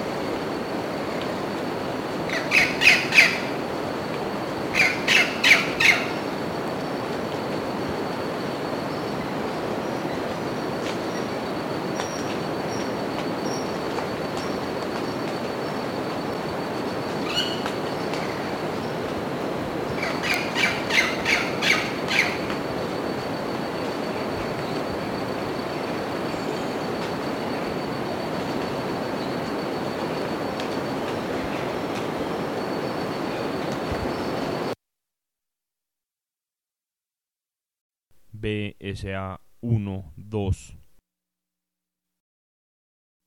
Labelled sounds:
Scaly-naped Amazon (Amazona mercenarius)